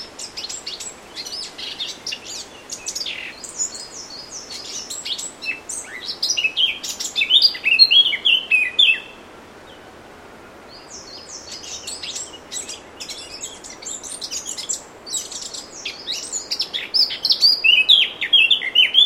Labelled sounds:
Eurasian Blackcap (Sylvia atricapilla)
- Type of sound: song